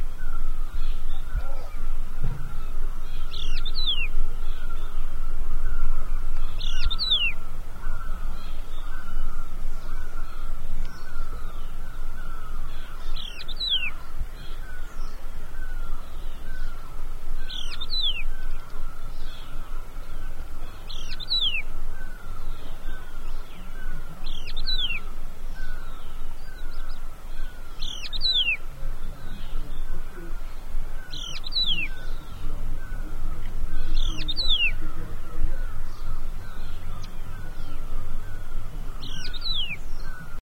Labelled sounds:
Bhutan Laughingthrush (Trochalopteron imbricatum)
- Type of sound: song